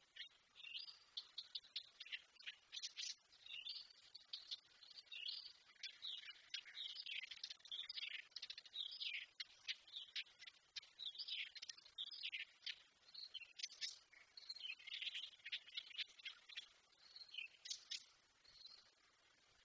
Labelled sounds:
Blyth's Reed Warbler (Acrocephalus dumetorum)
- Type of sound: song